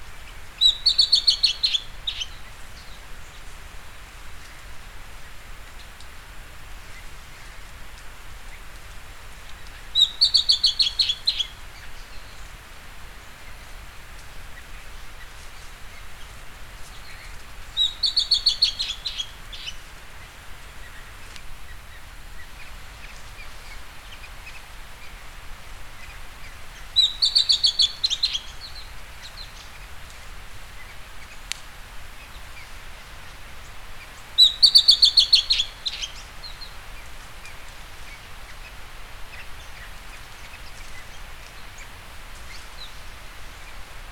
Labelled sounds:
Bertoni's Antbird (Drymophila rubricollis)
- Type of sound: song